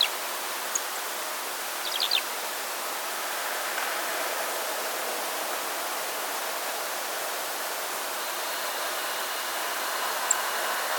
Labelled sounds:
Eurasian Skylark (Alauda arvensis)
- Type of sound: nocturnal flight call